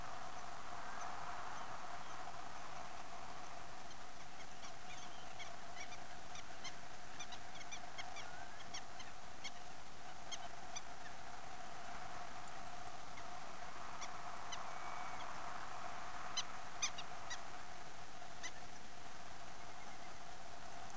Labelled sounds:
Black-tailed Godwit (Limosa limosa)
- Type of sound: call
- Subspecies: islandica
- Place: Tacumshin Lake (East End), County Wexford, Ireland
- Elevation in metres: 0
- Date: 2023-09-04 00:30
- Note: Chatting call from feeding bird